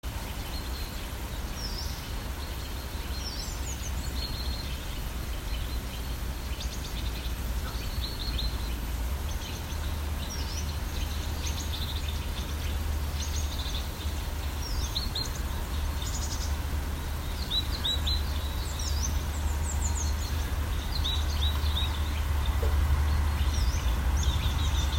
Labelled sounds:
Yellow-browed Warbler (Phylloscopus inornatus)
- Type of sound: call
- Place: Jönköping Municipality, Jönköpings län, Sweden
- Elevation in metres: 220
- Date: 2023-10-01 07:40